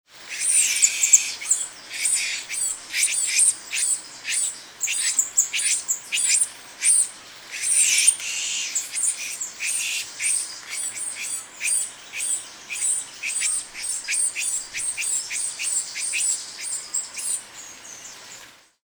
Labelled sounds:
Blue-winged Mountain Tanager (Anisognathus somptuosus)
- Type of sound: call
- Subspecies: cyanopterus
- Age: juvenile
- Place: Tandayapa Bird Lodge, Tandayapa Valley, Pichincha, Ecuador
- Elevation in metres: 1750
- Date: 2012-01-29 14:20
- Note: Natural vocalization. Sounds made by 2 young tanagers being fed by adults